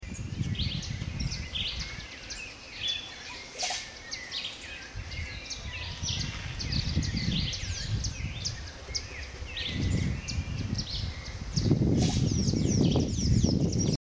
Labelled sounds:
Chestnut-headed Oropendola (Psarocolius wagleri)
- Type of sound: call
- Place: Altos del Maria, Panama
- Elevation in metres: 700
- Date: 2013-04-11 16:00
- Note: bird calling from big tree in garden area of Altos de Maria